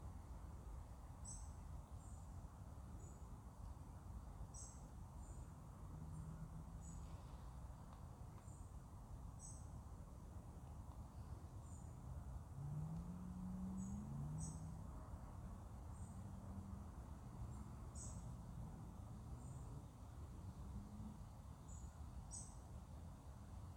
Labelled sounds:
European Robin (Erithacus rubecula)
- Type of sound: call
- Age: adult
- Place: Leeuwarden, Leeuwarden, Friesland, Netherlands
- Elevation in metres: 0
- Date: 2020-10-25 16:17